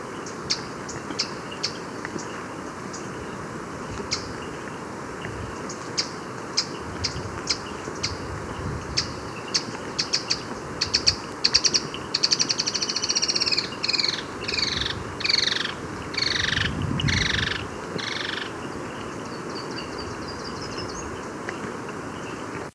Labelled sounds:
Ash-colored Tapaculo (Myornis senilis)
- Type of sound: song